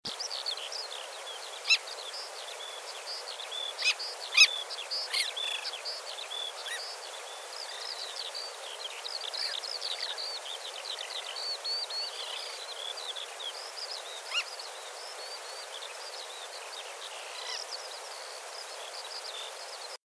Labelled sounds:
Long-tailed Jaeger (Stercorarius longicaudus)
- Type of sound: Call
- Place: Shetland, United Kingdom
- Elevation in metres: 50